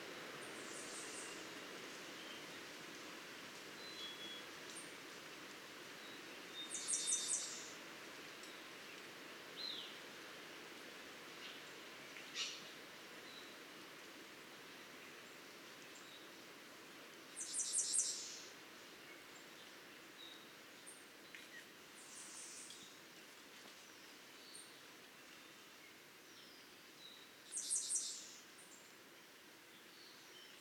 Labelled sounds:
Peg-billed Finch (Acanthidops bairdi)
- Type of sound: song